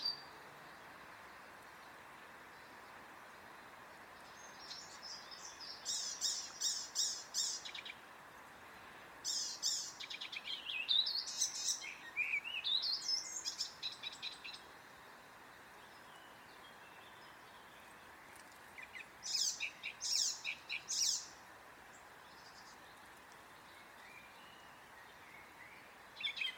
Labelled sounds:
Icterine Warbler (Hippolais icterina)
- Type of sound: song